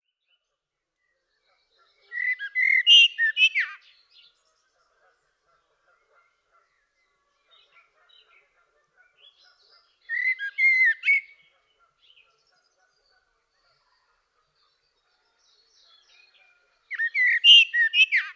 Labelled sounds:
Common Blackbird (Turdus merula)
- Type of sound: song
- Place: Kålsö, Mörkö, Södermanland, Sweden
- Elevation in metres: 20
- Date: 2023-05-06 07:26
- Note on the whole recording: SNR: 68 dB(ISO/ITU) Recorded: Area and habitat: Deciduous trees grow on a small hill by a bay (Kålsö Natural Reserve). Bird observations: A Blackbird sings from the canopy of a birch tree. Weather observations: Clear skies. Temperature: 4°C/39.2°F. Light southerly wind. Sound classification and description: Cramp, S. (ed.) (1988) The Birds of the Western Palearctic, Volume 5: Tyrant Flycatchers to Thrushes. Oxford University Press, Oxford. Other discernible species: